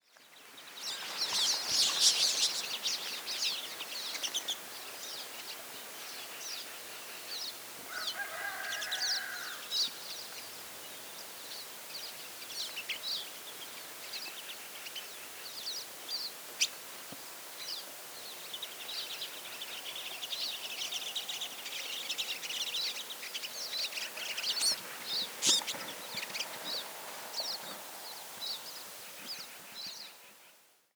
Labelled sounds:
Pine Siskin (Spinus pinus)
- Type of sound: call
- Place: Homer, Kenai Peninsula Borough, Alaska, United States
- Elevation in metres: 340
- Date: 2023-07-29 09:00